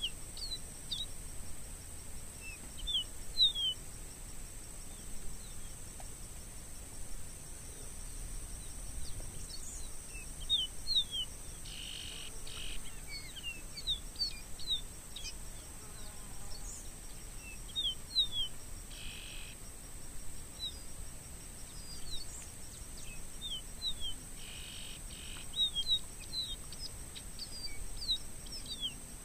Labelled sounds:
Rufous-rumped Seedeater (Sporophila hypochroma)
- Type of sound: song